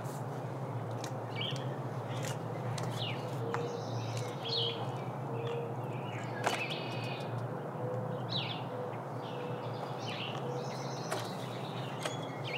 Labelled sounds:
Plumbeous Vireo (Vireo plumbeus)
- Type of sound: song